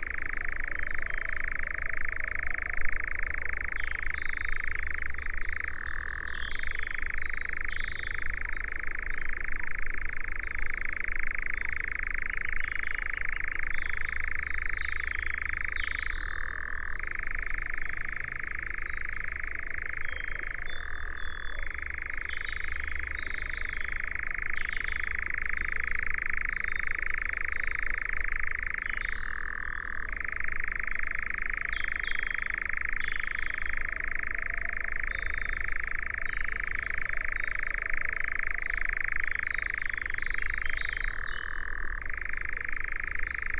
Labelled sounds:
European Nightjar (Caprimulgus europaeus)
- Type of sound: song